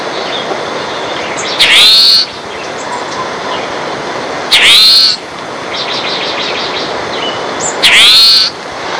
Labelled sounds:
San Andres Vireo (Vireo caribaeus)
- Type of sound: call
- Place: Colombia San Andres Island, Colombia
- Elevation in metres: 0
- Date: 2004-04-20